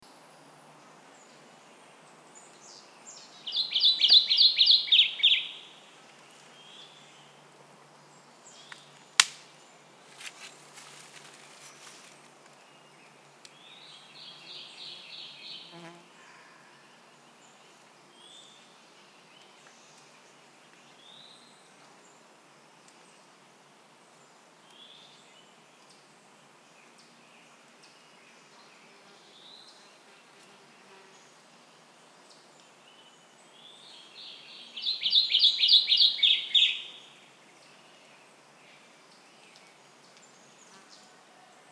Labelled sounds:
Kentucky Warbler (Geothlypis formosa)
- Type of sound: song
- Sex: male
- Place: Brown County State Park, Brown County, Indiana, United States
- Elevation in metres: 280
- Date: 2017-07-03 13:13